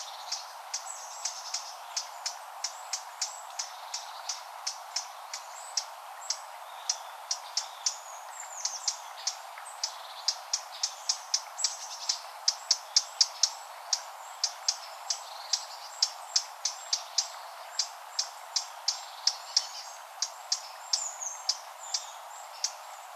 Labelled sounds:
Eurasian Blackcap (Sylvia atricapilla)
- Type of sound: alarm call